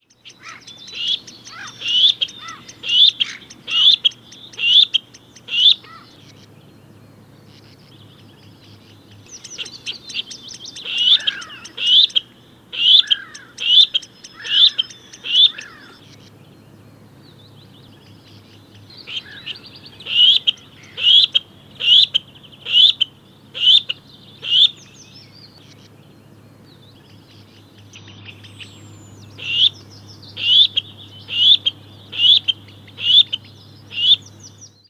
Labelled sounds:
Black-necked Grebe (Podiceps nigricollis)
- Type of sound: song
- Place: Jätevedenpuhdistamo, Ylivieska, Northern Ostrobothnia, Finland
- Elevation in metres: 60
- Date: 2012-06-07 06:30